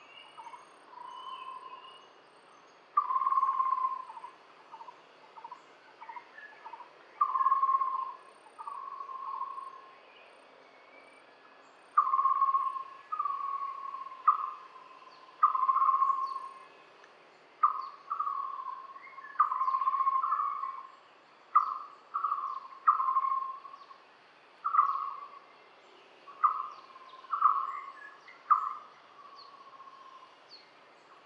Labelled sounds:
Blue-throated Barbet (Psilopogon asiaticus)
- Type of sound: song